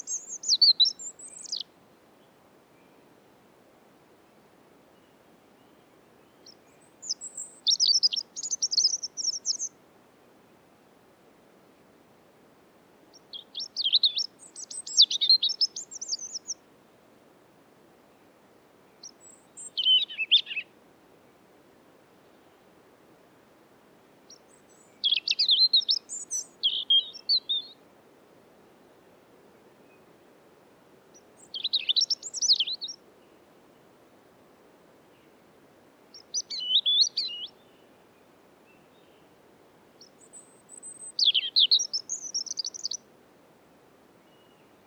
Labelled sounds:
European Robin (Erithacus rubecula)
- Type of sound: song